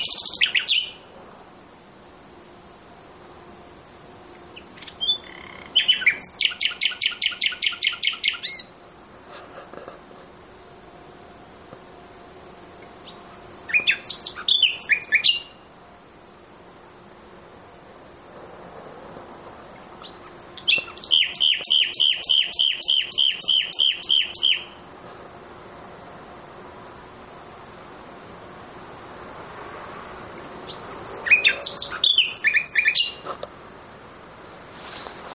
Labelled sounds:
Common Nightingale (Luscinia megarhynchos)
- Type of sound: song